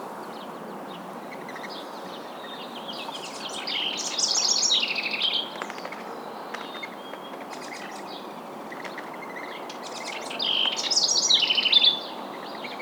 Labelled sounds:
House Wren (Troglodytes aedon)
- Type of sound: call